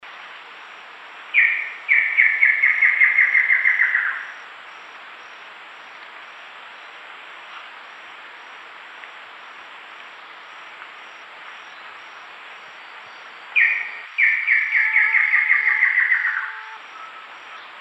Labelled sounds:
White-lined Antbird (Myrmoborus lophotes)
- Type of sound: song
- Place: Rio Chandless, Parque Estadual Chandless, Manoel Urbano, Acre, Brazil
- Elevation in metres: 220
- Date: 2008-02-21 9:30
- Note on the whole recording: DCB 607-1, song male and female